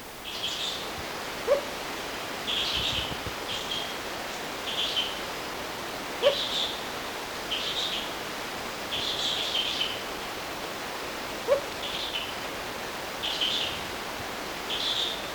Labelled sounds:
Pitta-like Ground Roller (Atelornis pittoides)
- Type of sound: song